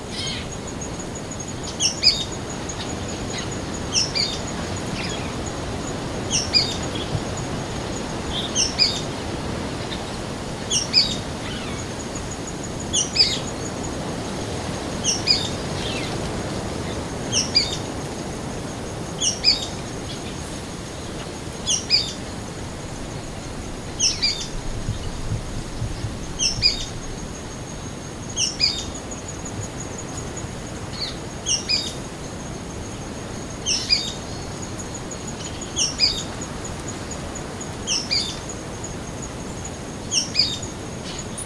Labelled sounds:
Sooty-fronted Spinetail (Synallaxis frontalis)
- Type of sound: song